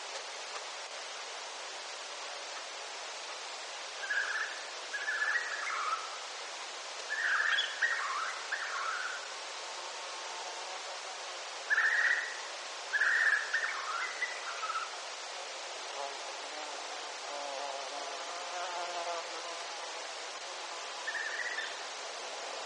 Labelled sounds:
Canada Jay (Perisoreus canadensis)
- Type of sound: call